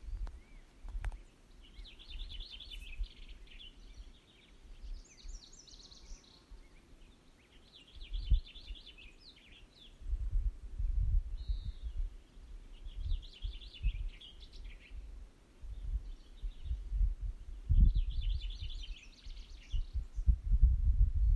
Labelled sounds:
Purple Finch (Haemorhous purpureus)
- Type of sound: song